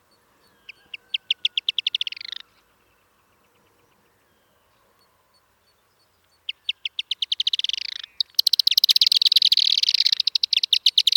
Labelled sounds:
Firewood-gatherer (Anumbius annumbi)
- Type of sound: song